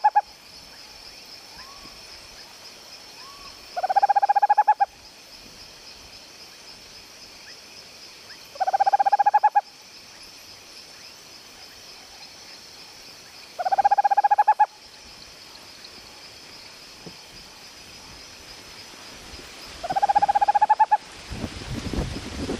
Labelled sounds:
Tropical Screech Owl (Megascops choliba)
- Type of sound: song